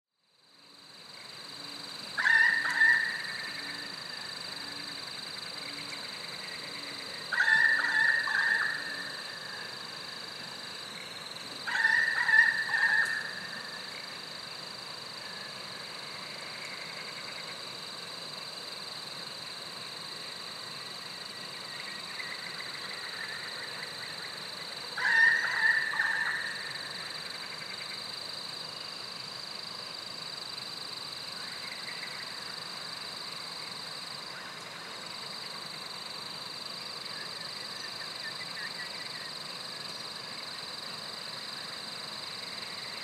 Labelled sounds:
Pied Currawong (Strepera graculina)
- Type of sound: song
- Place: Bimbi, New South Wales, Australia
- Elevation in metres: 480
- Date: 2021-10-08 19:00